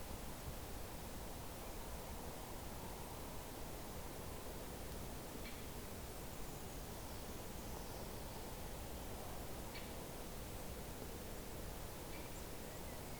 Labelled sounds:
Eurasian Three-toed Woodpecker (Picoides tridactylus)
- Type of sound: call
- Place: Styggkärrets Naturreservat, Sweden
- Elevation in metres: 70
- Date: 2021-03-14 08:00